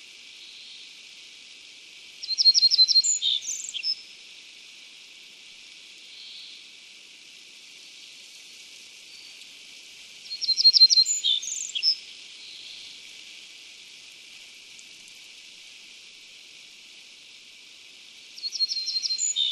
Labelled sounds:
Little Bunting (Emberiza pusilla)
- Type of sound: song